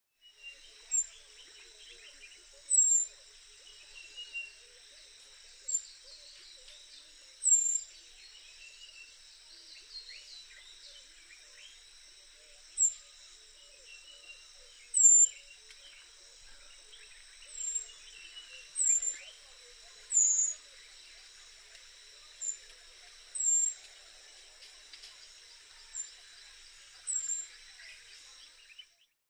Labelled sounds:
Western Bluebill (Spermophaga haematina)